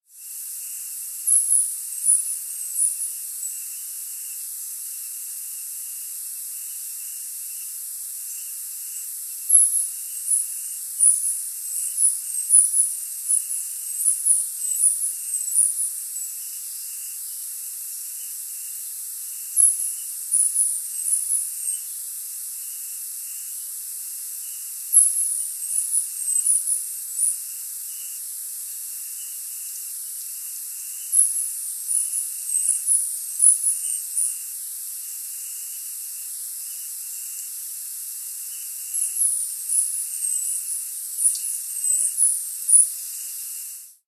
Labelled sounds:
Olive-striped Flycatcher (Mionectes olivaceus)
- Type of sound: song
- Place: Pico Humboldt trail, Merida 2000 -, Venezuela
- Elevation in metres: 3000
- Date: 1997-04-19 10:30